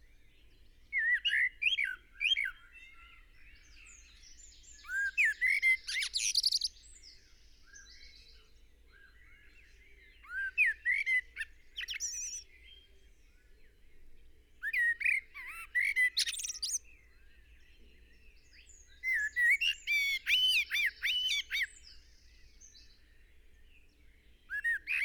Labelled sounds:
Common Blackbird (Turdus merula)
- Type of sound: song